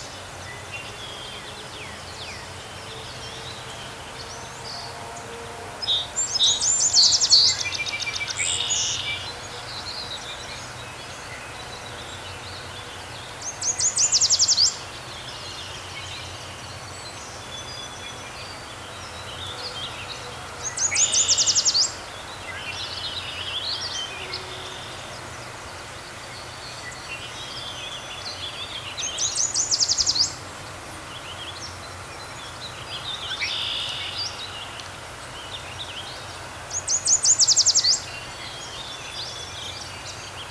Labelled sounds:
American Yellow Warbler (Setophaga aestiva)
- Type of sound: song